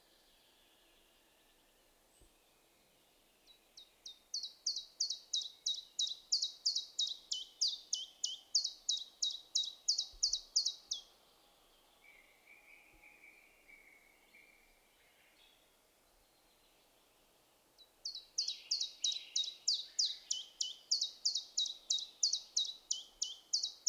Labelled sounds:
Common Chiffchaff (Phylloscopus collybita)
- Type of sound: song